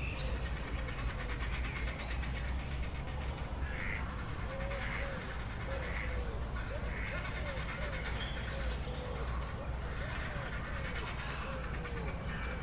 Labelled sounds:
Grey Heron (Ardea cinerea)